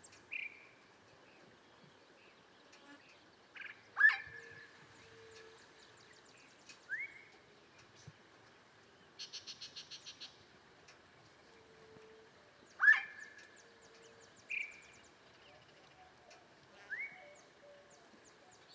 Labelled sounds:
Elegant Quail (Callipepla douglasii)
- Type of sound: song